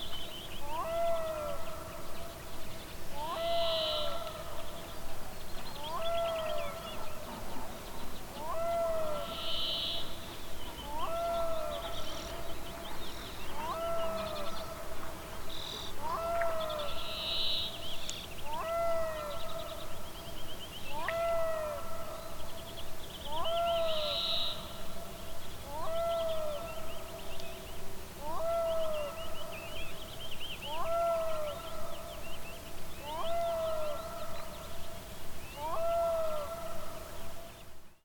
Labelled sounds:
Black-throated Loon (Gavia arctica)
- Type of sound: song